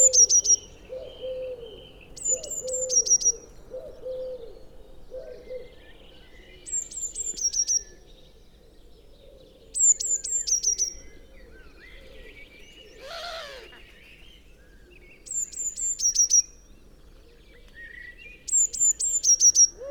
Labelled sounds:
Eurasian Blue Tit (Cyanistes caeruleus)
- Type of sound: song
- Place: Ryedale District (near Helperthorpe), North Yorkshire, England, United Kingdom
- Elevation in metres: 80
- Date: 2013-05-14 04:58